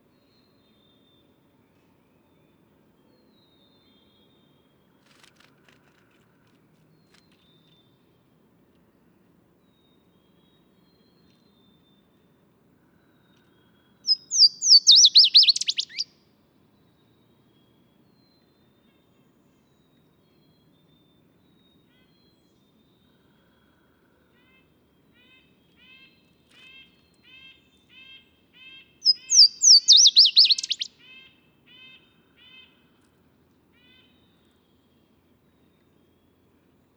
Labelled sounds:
Louisiana Waterthrush (Parkesia motacilla)
- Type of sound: song